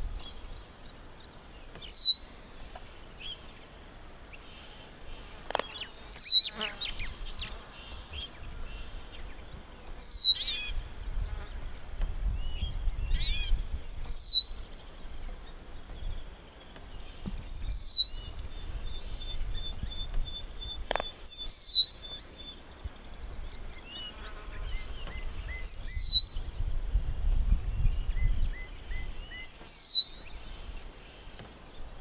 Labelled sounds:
Rufous-naped Lark (Mirafra africana)
- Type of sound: call